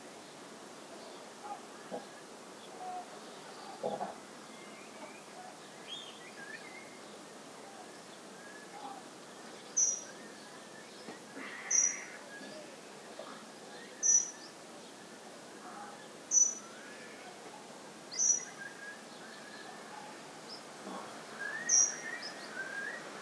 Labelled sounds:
Dunnock (Prunella modularis)